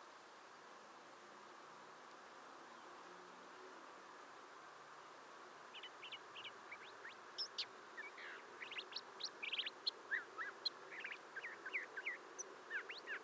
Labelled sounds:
Curve-billed Thrasher (Toxostoma curvirostre)